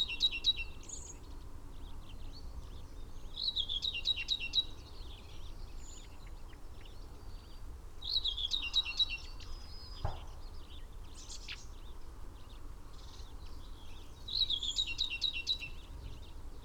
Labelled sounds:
Common Whitethroat (Curruca communis)
- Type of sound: song